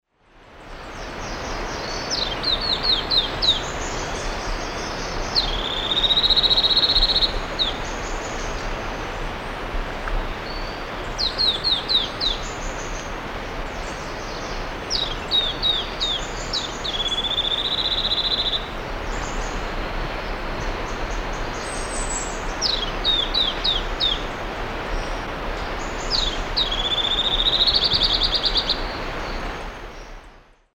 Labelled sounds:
Foothill Elaenia (Myiopagis olallai)
- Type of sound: call, song
- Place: Zamora-Chinchipe: Río Bombuscaro, Ecuador
- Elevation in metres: 1000